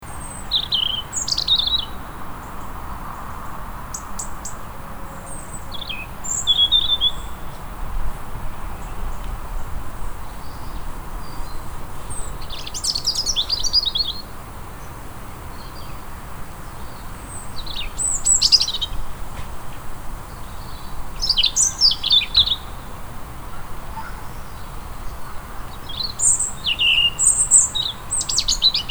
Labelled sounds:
European Robin (Erithacus rubecula)
- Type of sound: song
- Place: Cromvliet, Rijswijk, ZH, Netherlands
- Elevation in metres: 2
- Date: 2009-11-21 14:00